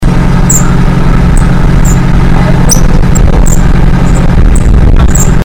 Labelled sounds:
Buffy Hummingbird (Leucippus fallax)
- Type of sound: song
- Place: Cabo de la Vela (Guajira), Colombia
- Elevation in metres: 0
- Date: 2005-07-25